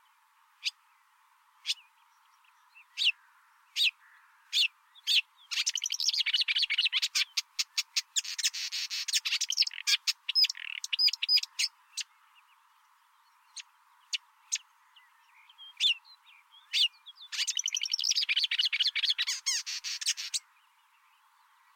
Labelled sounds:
Marsh Warbler (Acrocephalus palustris)
- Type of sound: song